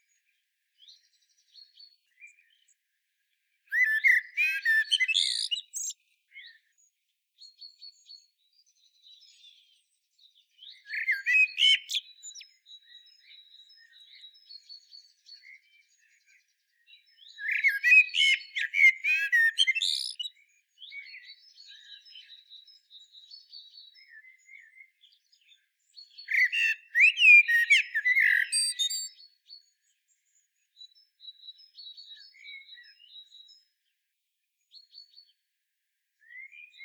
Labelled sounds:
Common Blackbird (Turdus merula)
- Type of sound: song